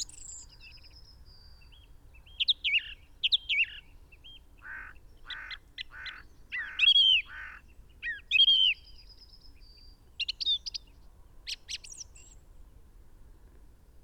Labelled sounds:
Song Thrush (Turdus philomelos)
- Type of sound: song